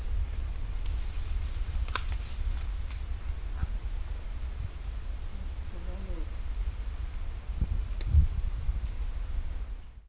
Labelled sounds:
Speckled Spinetail (Cranioleuca gutturata)
- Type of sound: song
- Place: Anavilhanas NP, Novo Airão, Amazonas, Brazil
- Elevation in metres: 10
- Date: 2016-11-09 09:00